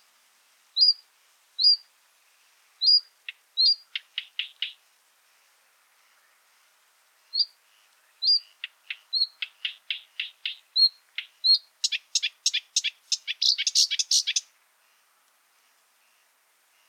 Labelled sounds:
Marsh Warbler (Acrocephalus palustris)